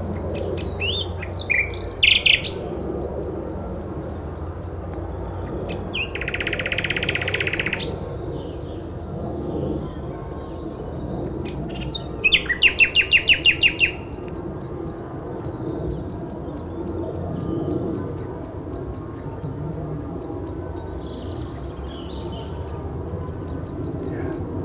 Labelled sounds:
Common Nightingale (Luscinia megarhynchos)
- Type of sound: song